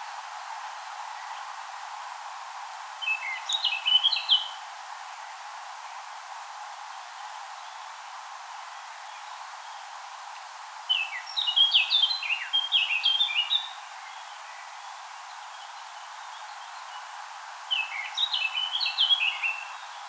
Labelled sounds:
Eurasian Blackcap (Sylvia atricapilla)
- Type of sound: song